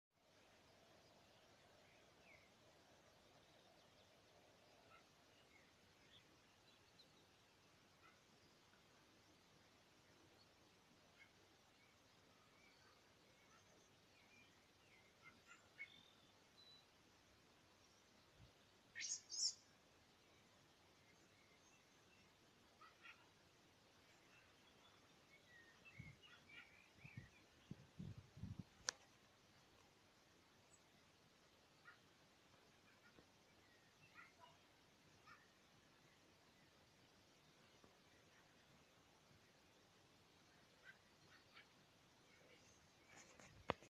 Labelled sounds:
Common Blackbird (Turdus merula)
- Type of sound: song
- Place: Saint-Quay-Portrieux, Côtes-d'Armor, Bretagne, France
- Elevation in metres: 40